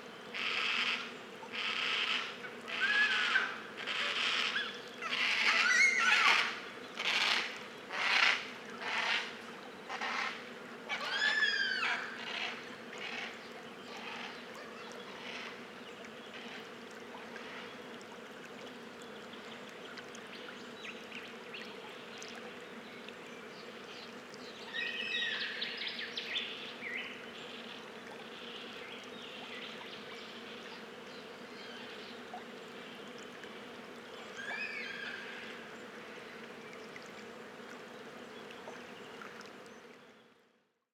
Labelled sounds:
Yellow-tailed Black Cockatoo (Zanda funerea)
- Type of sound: call